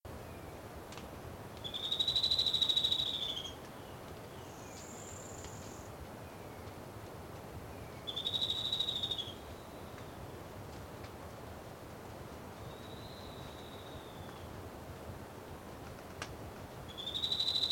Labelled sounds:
Slaty-crowned Antpitta (Grallaricula nana)
- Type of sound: song
- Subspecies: occidentalis
- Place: Alto río Yurayaco, La Esmeralda, San José de la Fragua, Caquetá, Colombia
- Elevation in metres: 1000
- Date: 2000-09-03